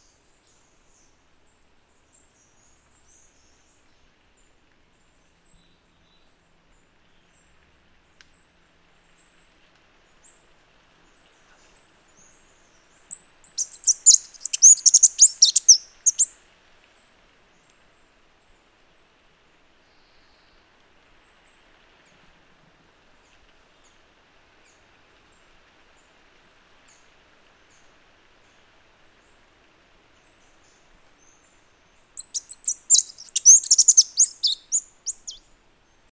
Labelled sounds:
Sooty-capped Bush Tanager (Chlorospingus pileatus)
- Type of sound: song